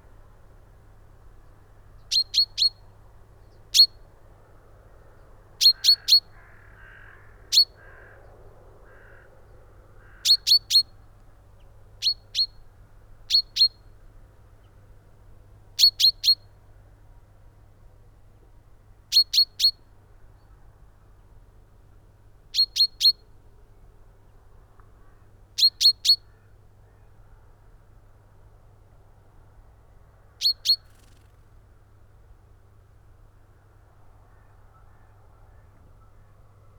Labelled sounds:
Common Chaffinch (Fringilla coelebs)
- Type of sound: call